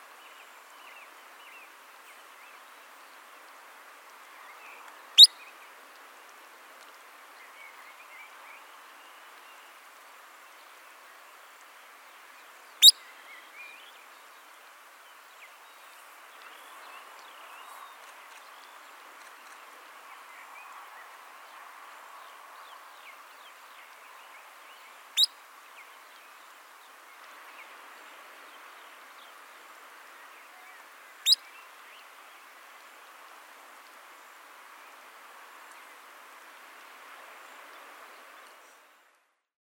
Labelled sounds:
New Zealand Plover (Charadrius obscurus)